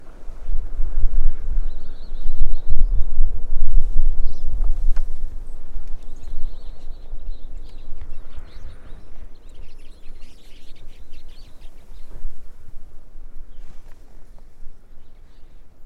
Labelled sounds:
Brown-capped Rosy Finch (Leucosticte australis)
- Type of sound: call
- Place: Paonia, Delta Co., Colorado, United States
- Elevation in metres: 1800
- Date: 2009-01-27 11:30
- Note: mixed flock but about 80% Brown-capped (Gray-crowned and one Black also)